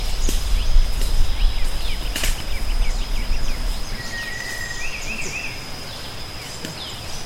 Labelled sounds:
Little Tinamou (Crypturellus soui)
- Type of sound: song
- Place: Guaduas, Cundinamarca, Colombia
- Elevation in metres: 1200
- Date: 2017-02-11 09:30
- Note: Almost sure a male heard on forest interior of older secondary forest undergrowth. Recording distance was probably 15 meters or more. Very probable same male heard in other recordings of this day at morning